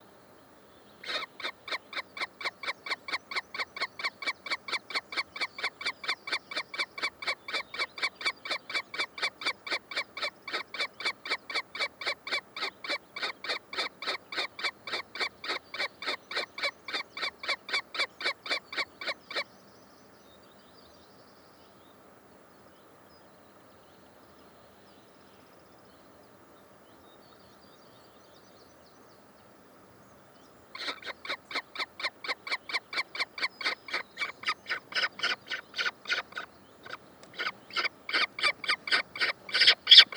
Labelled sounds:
Peregrine Falcon (Falco peregrinus)
- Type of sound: begging call
- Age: nestling
- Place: Kielder Forest, Northumberland, England, United Kingdom
- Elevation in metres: 200
- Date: 2004-05-30 05:30
- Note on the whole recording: begging young (1) age approx 2w, calling from underneath adult; very close, mic on nesting ledge, under licence